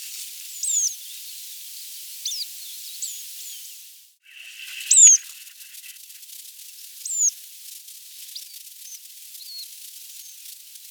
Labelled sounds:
Red-throated Pipit (Anthus cervinus)
- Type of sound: flight call
- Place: HaArava Region, Be'er Sheva, South District, Israel
- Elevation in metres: 70
- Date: 2016-04-13 17:40